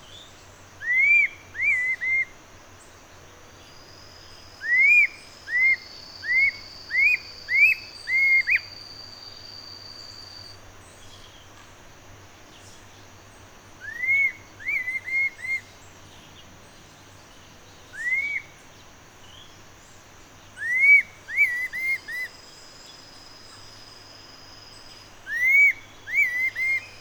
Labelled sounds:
Ochraceous Attila (Attila torridus)